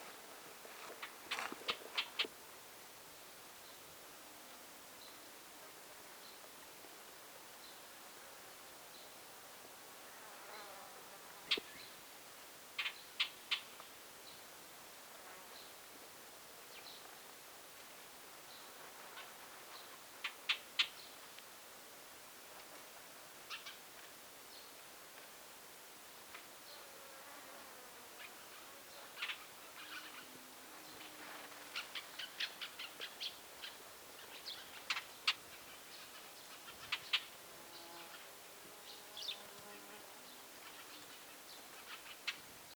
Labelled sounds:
Isabelline Shrike (Lanius isabellinus)
- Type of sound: call
- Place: Ikh Nart, Dalanjargalan, Dornogovi, Mongolia
- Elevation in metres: 1200
- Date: 2019-07-26 11:00